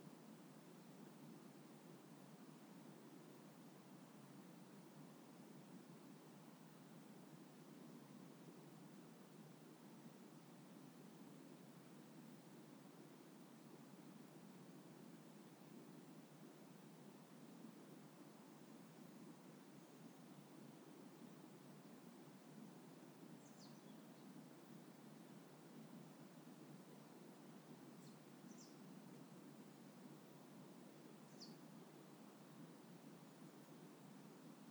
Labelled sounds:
Common Blackbird (Turdus merula)
- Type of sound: call